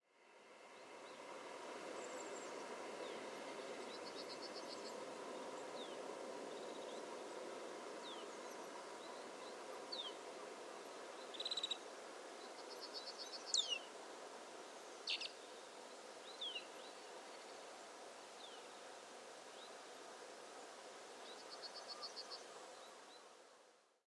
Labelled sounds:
Snow Bunting (Plectrophenax nivalis)
- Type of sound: call, flight call
- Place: Landsort, Nynäshamn Municipality, Stockholms län, Sweden
- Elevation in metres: 10
- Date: 2022-04-16 06:30
- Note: Passive recording of migrating bird